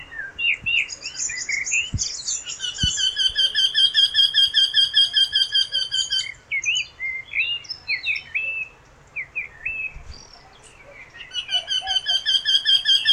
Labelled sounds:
Eurasian Wryneck (Jynx torquilla)
- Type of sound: song
- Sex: male
- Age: adult
- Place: Provaglio d'Iseo, Provincia di Brescia, Lombardia, Italy
- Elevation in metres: 220
- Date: 2024-04-07 18:30